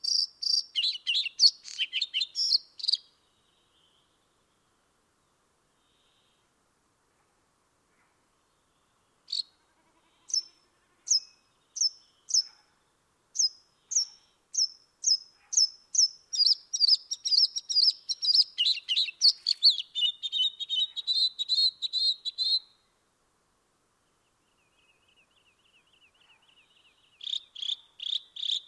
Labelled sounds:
Bluethroat (Luscinia svecica)
- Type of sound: song